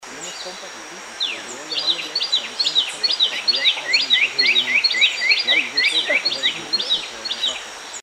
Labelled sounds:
Riverside Wren (Cantorchilus semibadius)
- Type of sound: call, song
- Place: Bosque del Rio Tigre Lodge, Osa Peninsula, Costa Rica
- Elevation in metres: 130
- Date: 2014-01-21 10:30